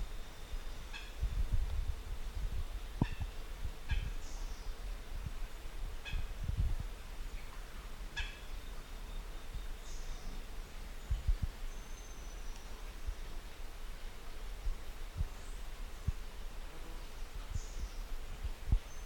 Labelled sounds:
Colombian Mountain Grackle (Macroagelaius subalaris)